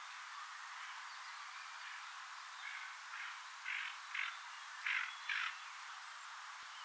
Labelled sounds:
Tufted Duck (Aythya fuligula)
- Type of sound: nocturnal flight call
- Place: Tombeek Kerkstraat (near Overijse), Vlaams-Brabant, Vlaanderen, Belgium
- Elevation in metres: 50
- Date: 2021-05-11 04:45